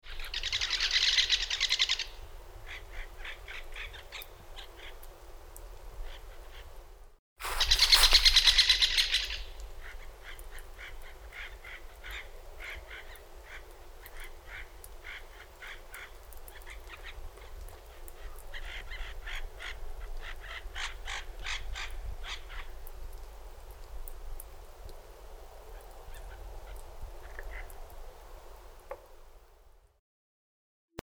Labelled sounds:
Great Spotted Woodpecker (Dendrocopos major)
- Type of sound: aggression call
- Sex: female, male
- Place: Gmina Lipowiec Kościelny (near Cegielnia Lewicka), mławski, mazowieckie, Poland
- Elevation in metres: 150
- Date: 2017-01-20 09:00
- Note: Recordings (XC351729, XC351730, XC351731, XC352238, XC352369, XC352430, XC352433,XC352434, XC352436, XC352438, XC352439, XC354837, XC354838, XC354839, XC354840, XC354841, XC354842, XC354843) made in the winter territory of Great Spotted Woodpecker pair. Centre of the territory is a group of eight poplars in a coniferous forest (pine and larch) with addition of birches and willows. In poplars two hollows can be found. One male and two-three femals are observed in the territory. One of the females is a territorial female, she is accepted by the male (drumming and defending territory together). Chase of three females and male